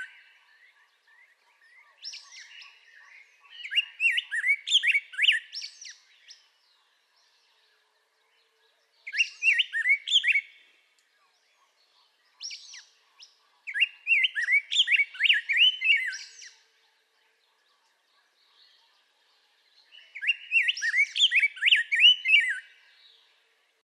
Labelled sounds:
Yellow Grosbeak (Pheucticus chrysopeplus)
- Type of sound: song